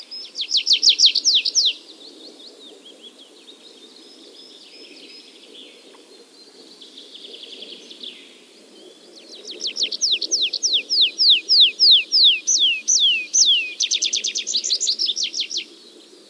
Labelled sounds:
Tree Pipit (Anthus trivialis)
- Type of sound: song
- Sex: male
- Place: Baelen, Liège, Région wallonne, Belgium
- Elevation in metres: 550
- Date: 2015-04-16 10:00
- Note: First part of the song the bird is on the top of the tree , second part of the song during "parachute flight". Telinga PRO 5 PIP